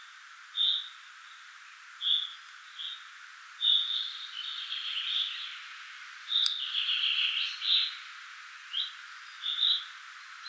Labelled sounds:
Common Chaffinch (Fringilla coelebs)